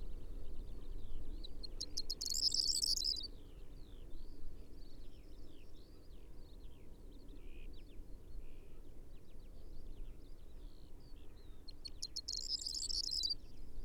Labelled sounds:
Corn Bunting (Emberiza calandra)
- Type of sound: song